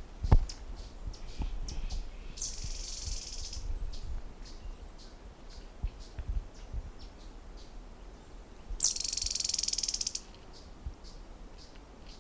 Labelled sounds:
Cinnamon Flycatcher (Pyrrhomyias cinnamomeus)